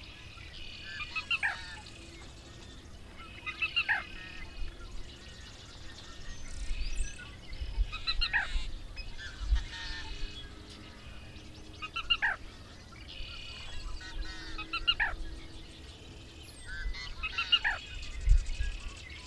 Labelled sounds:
Black Rail (Laterallus jamaicensis)
- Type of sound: song